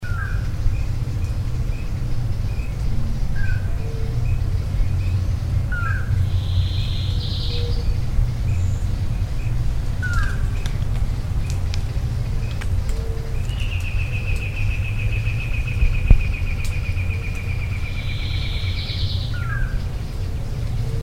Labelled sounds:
Lance-tailed Manakin (Chiroxiphia lanceolata)
- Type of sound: song
- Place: Parque Nacional Natural Macuira, Colombia
- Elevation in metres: 500
- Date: 2005-07-05 08:00